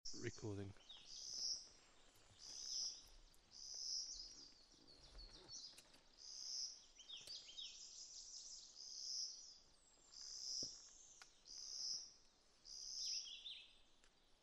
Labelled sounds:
Baikal Bush Warbler (Locustella davidi)
- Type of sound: song
- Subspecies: davidi
- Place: Below Long Lake, Jiuzhaigou National Park, Sichuan, China
- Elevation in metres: 3000
- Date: 2016-05-29 08:30